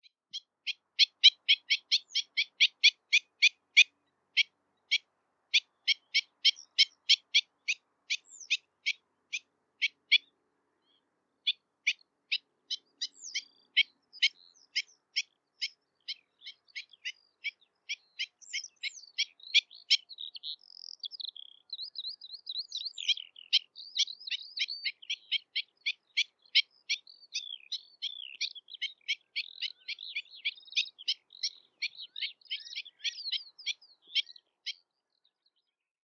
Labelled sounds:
Black-winged Stilt (Himantopus himantopus)
- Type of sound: call
- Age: adult
- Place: Daviaud lim041, France
- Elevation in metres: 0
- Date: 2023-04-25 11:50